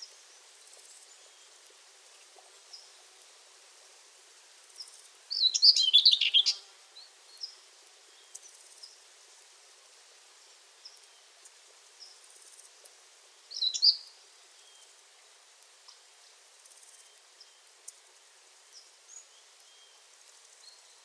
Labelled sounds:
Common Whitethroat (Curruca communis)
- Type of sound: song